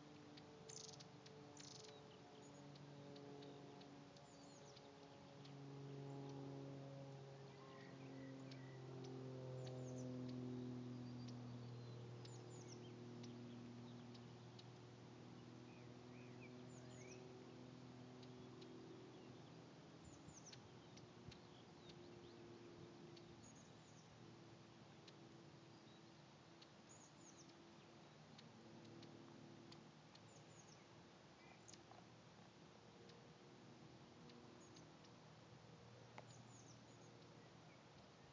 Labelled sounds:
Long-tailed Tit (Aegithalos caudatus)
- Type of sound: call